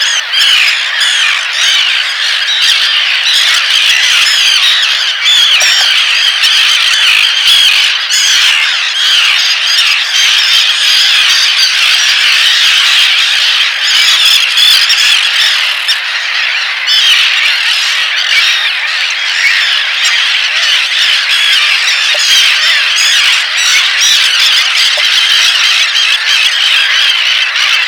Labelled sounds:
Common Tern (Sterna hirundo)
- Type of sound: alarm call, call, flight call
- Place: Lansargues, Hérault, Occitanie, France
- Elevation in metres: 0
- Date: 2017-05-17 21:30